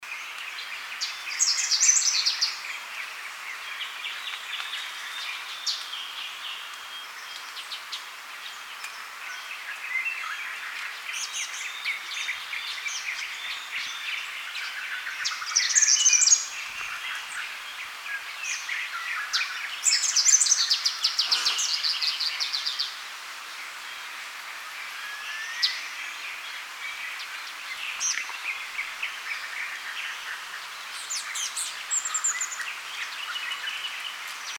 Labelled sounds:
Northern Double-collared Sunbird (Cinnyris reichenowi)
- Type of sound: song
- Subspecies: reichenowi
- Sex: male
- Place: Rondo Retreat garden and nearby trail system, Kakamega Forest, Kakamega County, Kenya
- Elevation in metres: 1600
- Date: 2018-11-24 10:59
- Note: XC453444 and XC453443 are the same bird